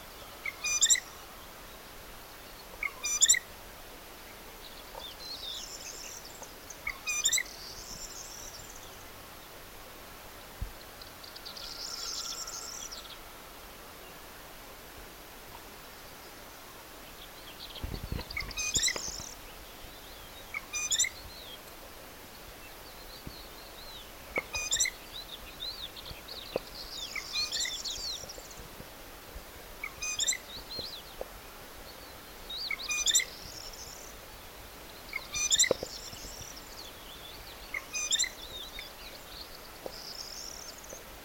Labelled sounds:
Iberian Grey Shrike (Lanius meridionalis)
- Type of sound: call